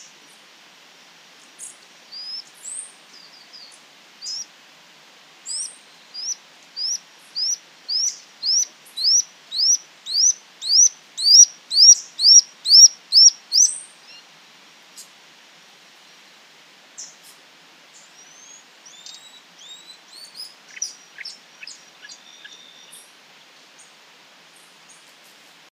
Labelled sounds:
Lanceolated Monklet (Micromonacha lanceolata)
- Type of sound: song